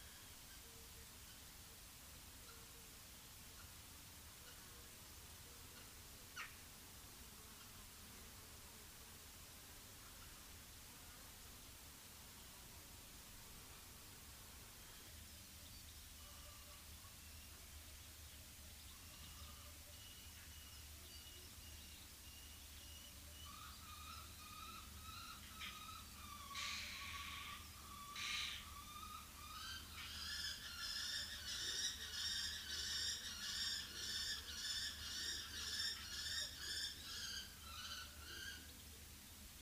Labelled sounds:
Common Kestrel (Falco tinnunculus)